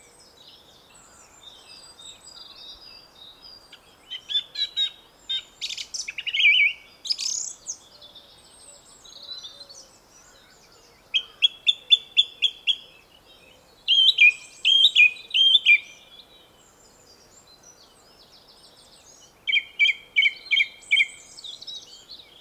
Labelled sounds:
Song Thrush (Turdus philomelos)